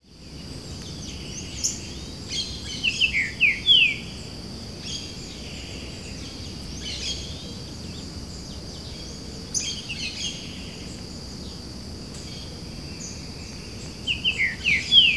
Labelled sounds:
Green-winged Saltator (Saltator similis)
- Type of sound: song
- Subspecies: similis
- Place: Floresta Estadual Edmundo Navarro de Andrade (FEENA), Rio Claro, São Paulo, Brazil
- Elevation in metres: 650
- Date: 2019-10-17 07:30